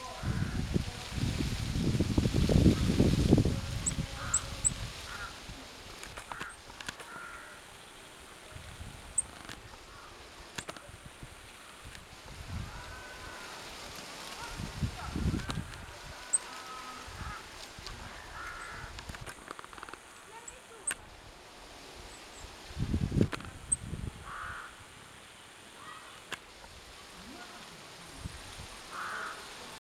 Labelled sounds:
Coal Tit (Periparus ater)
- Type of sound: call